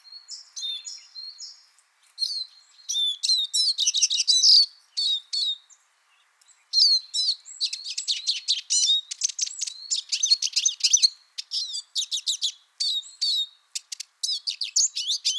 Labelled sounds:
Eurasian Siskin (Spinus spinus)
- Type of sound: song
- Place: Gmina Hańsk (near Wojciechów), włodawski, lubelskie, Poland
- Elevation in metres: 160
- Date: 2019-03-20 09:00